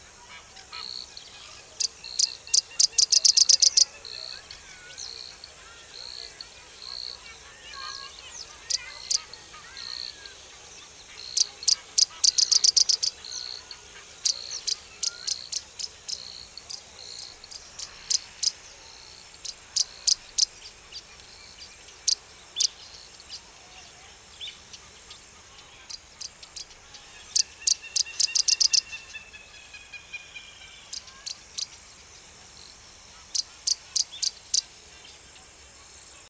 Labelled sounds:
Ethiopian Cisticola (Cisticola lugubris)
- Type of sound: song